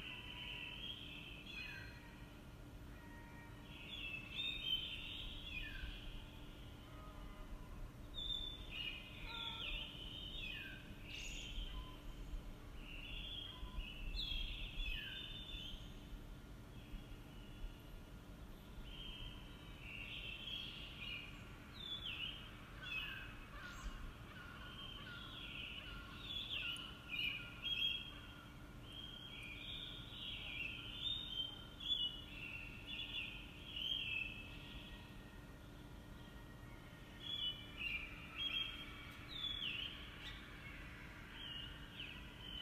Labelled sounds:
Austral Thrush (Turdus falcklandii)